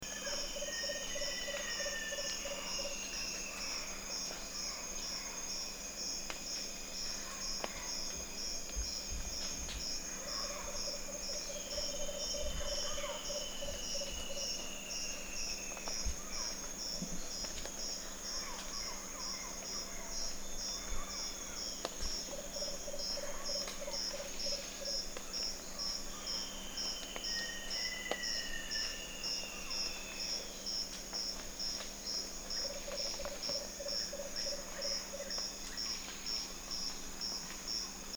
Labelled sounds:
Lemon-throated Barbet (Eubucco richardsoni)
- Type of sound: song
- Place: Parque estadual Chandless, State of Acre, Brazil
- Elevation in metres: 180
- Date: 2019-05-08 07:30